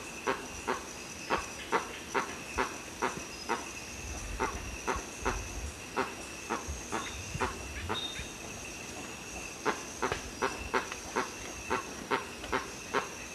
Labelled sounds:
Rusty-margined Guan (Penelope superciliaris)